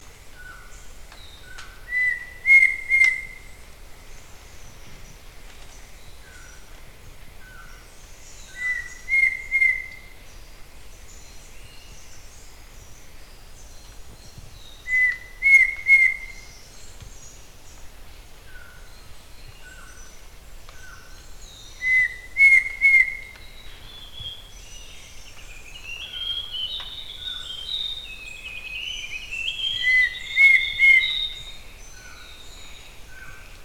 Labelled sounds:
White-bellied Antpitta (Grallaria hypoleuca)
- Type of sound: song
- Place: San Isidro lodge, Napo, Ecuador
- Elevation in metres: 1800
- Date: 2006-02-21 07:30
- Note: ID certainty 100%. (Archiv. tape 194 side A track 20 seq. B)